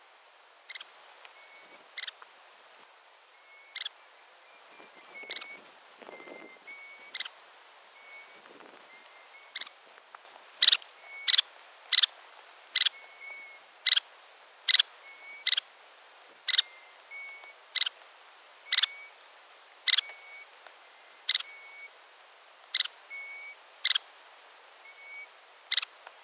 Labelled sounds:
Red-necked Phalarope (Phalaropus lobatus)
- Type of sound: call